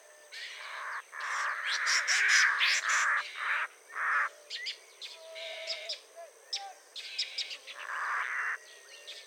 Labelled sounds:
Yucatan Wren (Campylorhynchus yucatanicus)
- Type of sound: call
- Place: Las Coloradas Rd, Yucatan, Mexico
- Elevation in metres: 10
- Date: 2016-08-13 07:30